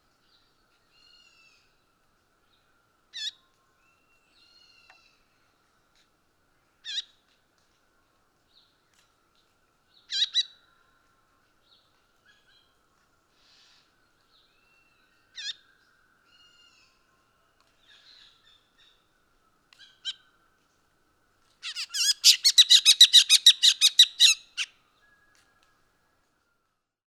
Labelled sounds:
Black Bulbul (Hypsipetes leucocephalus)